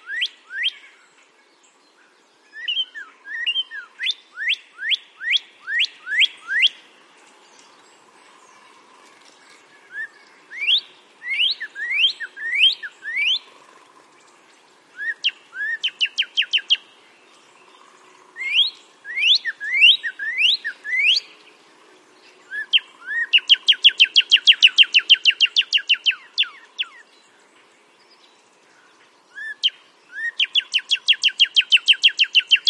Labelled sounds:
Northern Cardinal (Cardinalis cardinalis)
- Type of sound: song